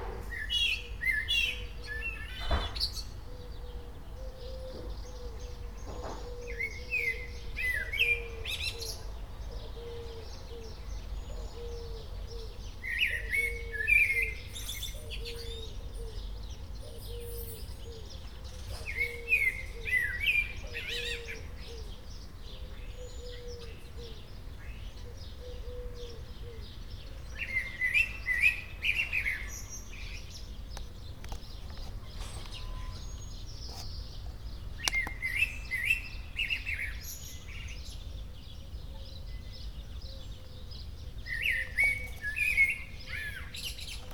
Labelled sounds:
Spotless Starling (Sturnus unicolor)
- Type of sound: imitation